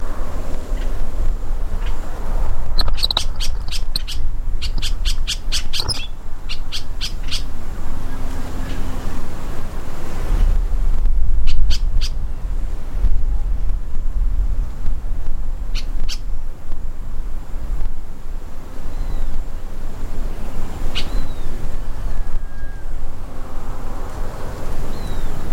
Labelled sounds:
Yellow Oriole (Icterus nigrogularis)
- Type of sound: song
- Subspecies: nigrogularis
- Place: Abary Creek, 65km SE Georgetown, Guyana
- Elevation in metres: 0
- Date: 2010-03-22 06:46